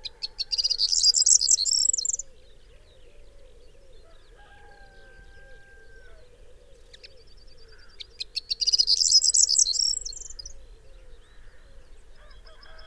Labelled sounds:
Corn Bunting (Emberiza calandra)
- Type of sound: song